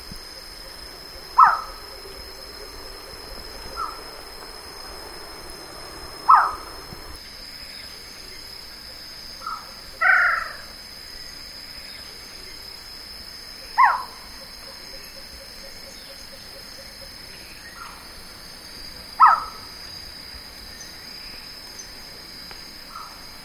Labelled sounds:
Malayan Banded Pitta (Hydrornis irena)
- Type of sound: song
- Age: adult
- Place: Way Kambas NP, Lampung, Sumatra, Indonesia
- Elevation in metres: 30
- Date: 2016-04-12 09:00